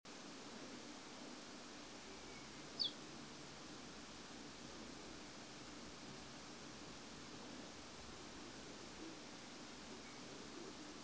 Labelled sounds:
Ortolan Bunting (Emberiza hortulana)
- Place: Ombrée d'Anjou, Maine-et-Loire, Pays de la Loire, France
- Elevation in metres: 70
- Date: 2020-08-27 05:44